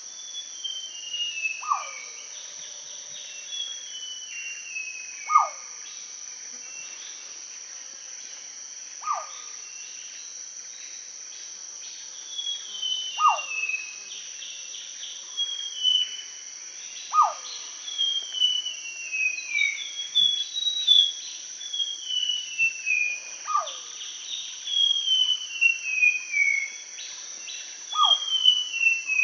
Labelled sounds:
Malayan Banded Pitta (Hydrornis irena)
- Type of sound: call
- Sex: male
- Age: adult
- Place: Taman Negara, Sungai Relau, Merapoh, Pahang, Malaysia
- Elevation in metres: 180
- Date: 2023-06-17 08:00